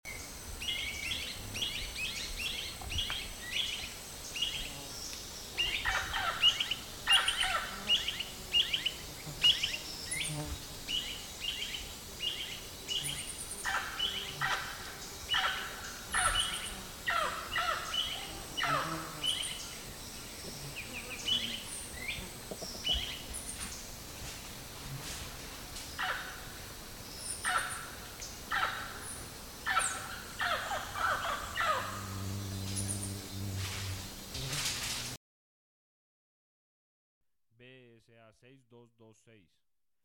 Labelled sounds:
Yellow-throated Flycatcher (Conopias parvus)
- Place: PNN Chiribiquete, cunaré- Amú, Colombia
- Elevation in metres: 350
- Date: 2001-01-02